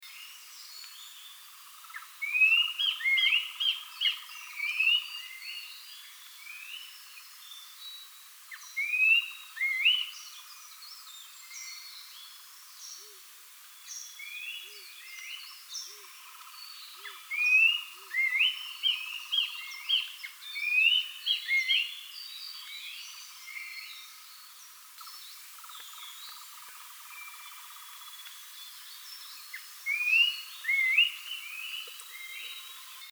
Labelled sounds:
Horsfield's Babbler (Malacocincla sepiaria)
- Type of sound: call
- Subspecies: sepiaria
- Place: Bedugal Botanic Gardens, Baturiti, Tabanan Regency, Bali, Indonesia
- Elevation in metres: 1400
- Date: 2017-08-28 06:30